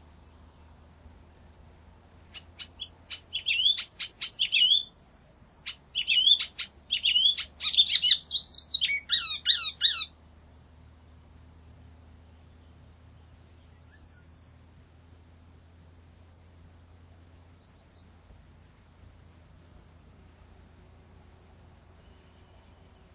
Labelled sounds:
Icterine Warbler (Hippolais icterina)
- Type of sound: song